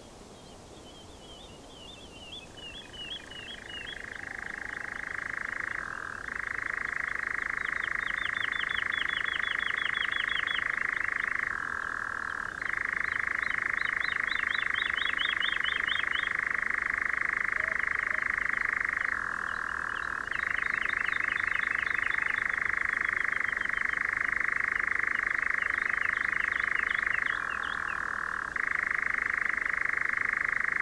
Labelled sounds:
European Nightjar (Caprimulgus europaeus)
- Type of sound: song